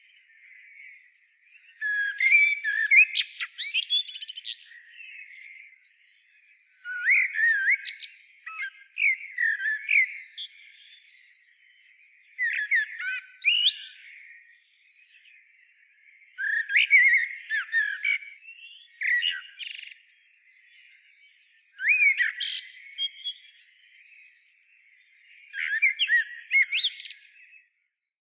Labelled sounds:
Common Blackbird (Turdus merula)
- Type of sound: song